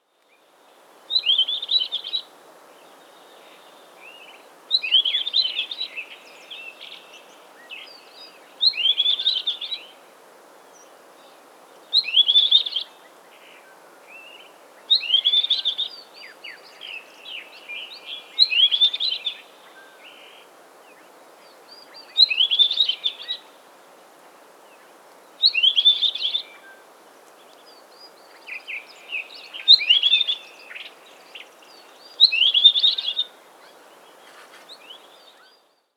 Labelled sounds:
White-browed Bush Robin (Tarsiger indicus)
- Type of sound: song
- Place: near Ghopte, Bagmati, Central Region, Nepal
- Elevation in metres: 3400
- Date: 2015-03-15 08:30